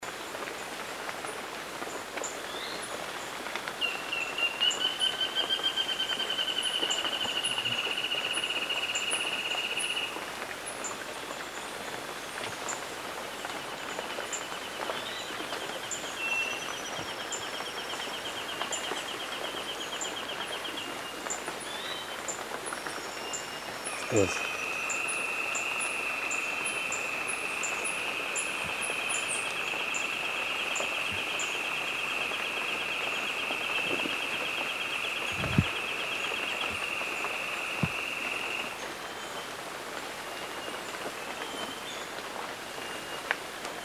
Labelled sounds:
Narino Tapaculo (Scytalopus vicinior)
- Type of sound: song
- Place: Risaralda: 2 km S Mesenia, Colombia
- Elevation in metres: 2400
- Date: 2004-08-24 06:56
- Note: Tape ref. B 70-77